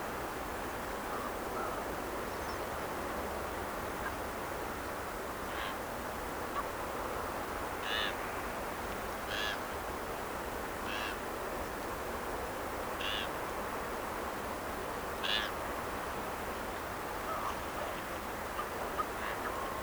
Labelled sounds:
Slender-billed Gull (Chroicocephalus genei)